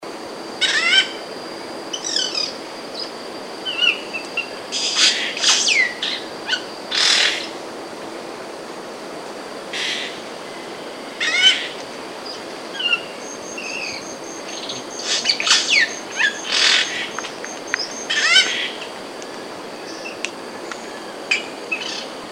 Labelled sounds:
Yellow-rumped Cacique (Cacicus cela)
- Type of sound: call
- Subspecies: cela
- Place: Sucumbíos: Río Coca, Parroquia Simón Bolívar, 640 m, Ecuador
- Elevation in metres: 640
- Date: 2013-03-06